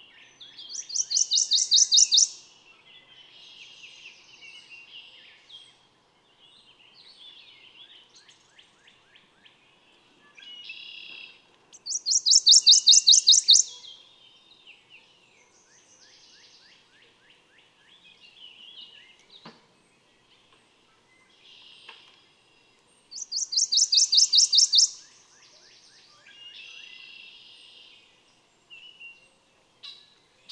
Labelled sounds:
Prothonotary Warbler (Protonotaria citrea)